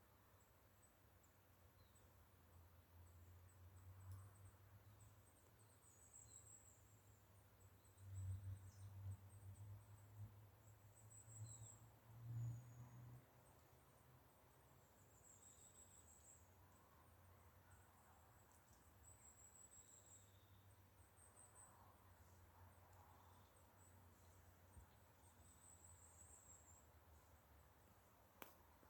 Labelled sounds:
Goldcrest (Regulus regulus)
- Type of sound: call
- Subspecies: regulus
- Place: Płaza Dolna II. (near Płaza), Powiat chrzanowski, Małopolskie, Poland
- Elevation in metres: 300
- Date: 2021-10-31 12:00